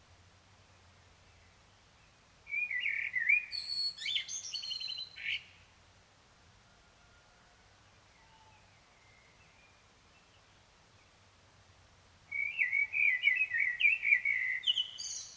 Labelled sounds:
Common Blackbird (Turdus merula)
- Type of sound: song